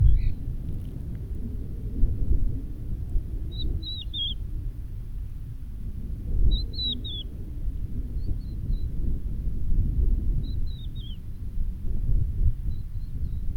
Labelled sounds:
Crested Lark (Galerida cristata)
- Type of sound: song
- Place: Favignana, Free municipal consortium of Trapani, Sicily, Italy
- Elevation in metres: 10
- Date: 2022-07-07 12:15